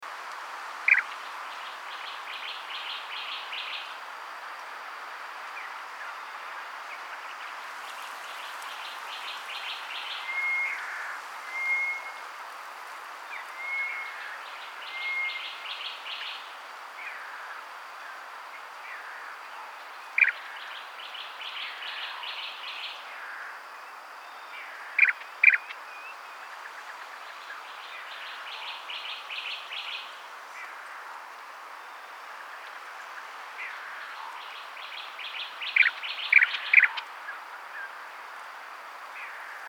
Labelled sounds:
Little Rush Warbler (Bradypterus baboecala)
- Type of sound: call
- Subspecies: tongensis
- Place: Malawi - Luwawa Forest Lodge area, Mzimba, Northern Region, Malawi
- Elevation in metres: 1600
- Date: 2015-11-29 06:46
- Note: Probably the same bird as XC311635, XC311636